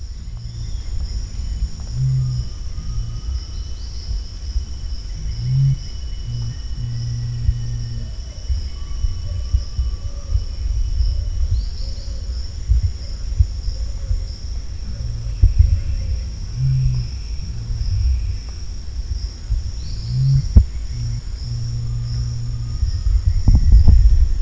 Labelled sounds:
Razor-billed Curassow (Mitu tuberosum)
- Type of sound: song
- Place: Cocha Cashu Biological Station, Manu National Park, Peru
- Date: 2001-09-11
- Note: long series of deep song notes. Habitat: Evergreen lowland forest, Flood plain forest. Ref: CC7A347